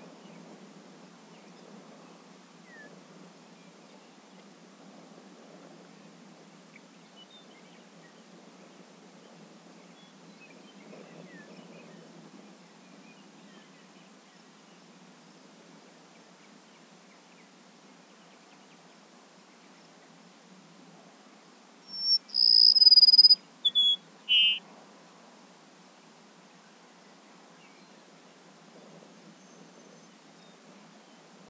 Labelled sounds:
Cassin's Sparrow (Peucaea cassinii)
- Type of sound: song